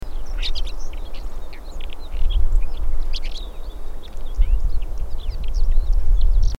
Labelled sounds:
Plain Mountain Finch (Leucosticte nemoricola)
- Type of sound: call
- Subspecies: nemoricola
- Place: Balang Shan Pass, Sichuan, China
- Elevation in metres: 4100
- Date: 2012-06-02 10:55
- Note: Different bird to XC110832